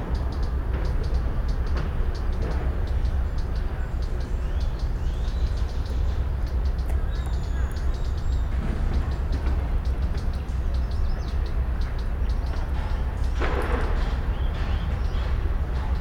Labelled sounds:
Green Kingfisher (Chloroceryle americana)
- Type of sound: song